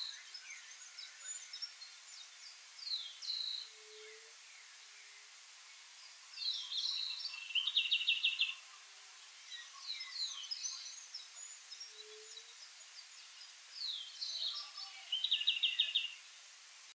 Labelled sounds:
House Wren (Troglodytes aedon)
- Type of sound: dawn song